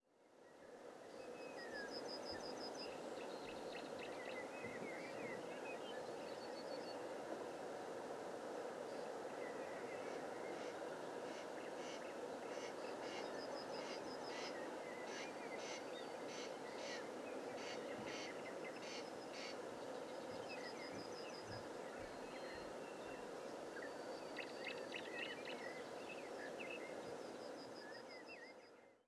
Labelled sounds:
Corn Crake (Crex crex)
- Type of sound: song
- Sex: male
- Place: Landsort, Nynäshamn Municipality, Stockholms län, Sweden
- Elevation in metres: 10
- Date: 2023-05-29 03:00
- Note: Newly arrived male singing on passage